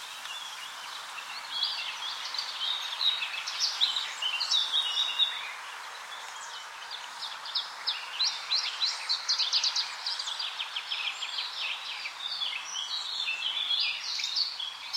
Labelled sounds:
Iberian Chiffchaff (Phylloscopus ibericus)
- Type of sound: song